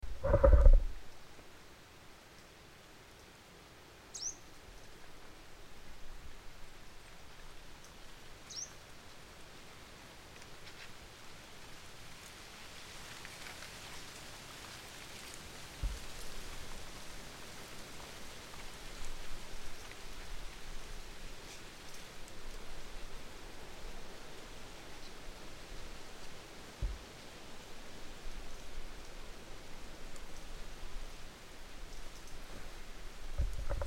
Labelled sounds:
Sichuan Leaf Warbler (Phylloscopus forresti)
- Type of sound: call
- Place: Saiha, Mizoram, India
- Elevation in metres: 1900
- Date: 2015-02-16 08:00
- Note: "new" species for India (only mentioned by Craig Robson for the north-east?) but apparently (fairly) common in at least Manipur and Mizoram in winter